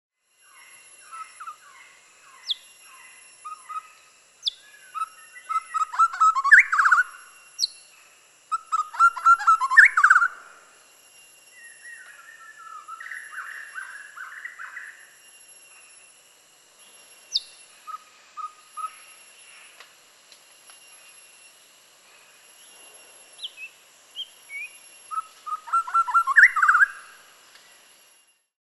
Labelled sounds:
White-crowned Shama (Copsychus stricklandii)
- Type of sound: song
- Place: Rainforest Discovery Center, Sepilok, Sabah, Borneo, Malaysia
- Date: 2017-02-10 10:30